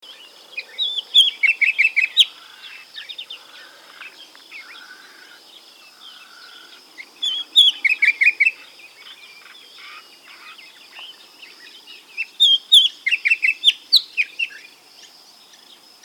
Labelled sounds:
Chestnut-vented Warbler (Curruca subcoerulea)
- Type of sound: song
- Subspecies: orpheana
- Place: Benfontijn Gamereserve, Lejweleputswa, Free State, South Africa
- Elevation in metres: 1200
- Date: 2013-01-18